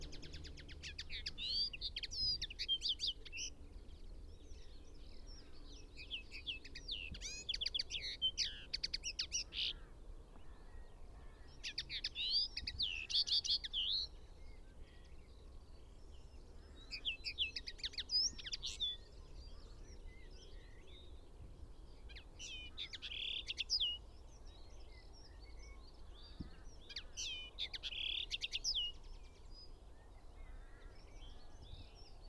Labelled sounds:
Common Linnet (Linaria cannabina)
- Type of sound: song
- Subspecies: cannabina
- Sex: male
- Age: adult
- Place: Ryedale District (near West Lutton), North Yorkshire, England, United Kingdom
- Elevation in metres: 80
- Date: 2023-04-05 08:18
- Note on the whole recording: Linnet song ... not edited ... background noise